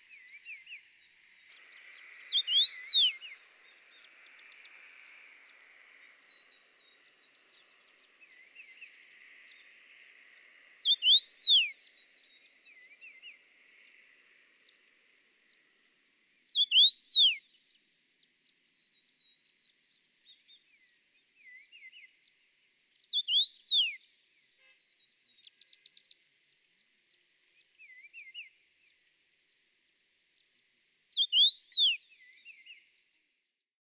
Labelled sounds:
Common Rosefinch (Carpodacus erythrinus)
- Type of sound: song